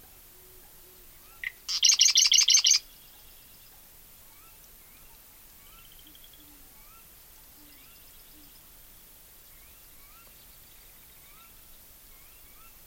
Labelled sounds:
Marsh Wren (Cistothorus palustris)
- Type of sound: song